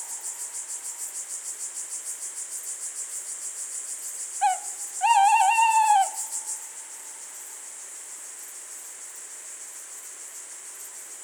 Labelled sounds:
Tawny Owl (Strix aluco)